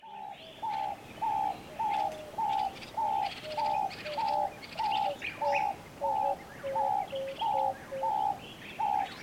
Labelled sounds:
Vinaceous Dove (Streptopelia vinacea)
- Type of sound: song
- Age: adult
- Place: Kataba1 (near Kafountine), Bignona, Ziguinchor Region, Senegal
- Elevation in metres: 10
- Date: 2023-12-12 08:00
- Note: Courtship calls M&F. +6dB